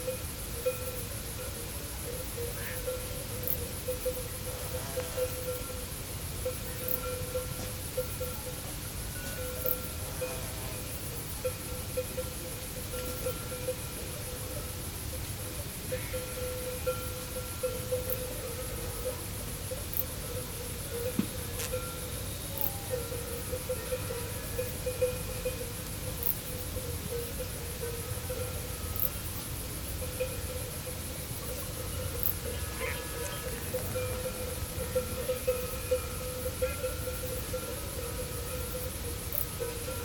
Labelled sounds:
Grey Heron (Ardea cinerea)
- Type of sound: nocturnal flight call
- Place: Sare, Pyrénées-Atlantiques, Nouvelle-Aquitaine, France
- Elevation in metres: 440
- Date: 2021-08-24 00:14